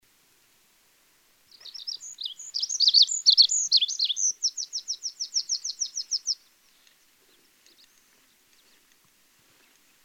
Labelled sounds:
Olive-backed Pipit (Anthus hodgsoni)
- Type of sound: song
- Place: Kanda Shan pass, Nangqian, Qinghai, China
- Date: 2019-07-13 08:00